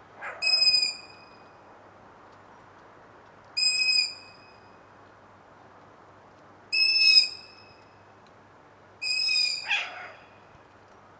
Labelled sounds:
Long-eared Owl (Asio otus)